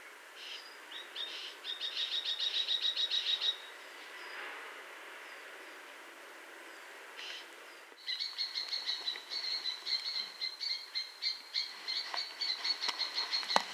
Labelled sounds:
Corsican Nuthatch (Sitta whiteheadi)